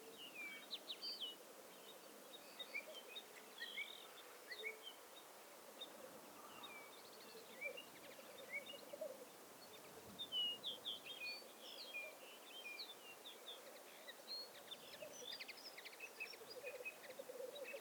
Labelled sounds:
Black Grouse (Lyrurus tetrix)
- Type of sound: song